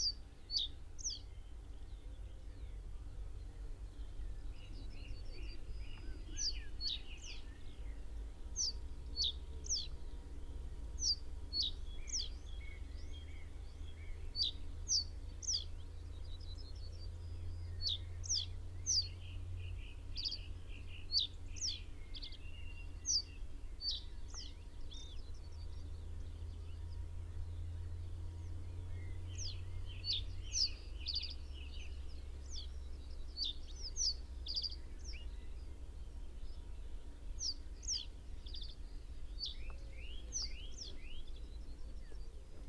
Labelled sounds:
Common Reed Bunting (Emberiza schoeniclus)
- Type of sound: song